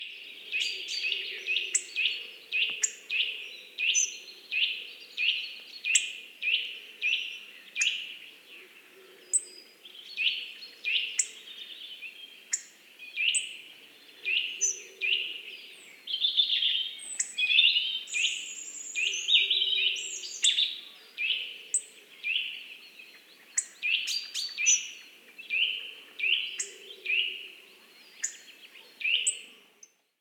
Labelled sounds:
Eurasian Nuthatch (Sitta europaea)
- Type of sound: call
- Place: Sierra de Cazorla Comarca (near Cazorla), Jaén, Andalucía, Spain
- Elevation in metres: 1400
- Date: 2018-04-17 09:30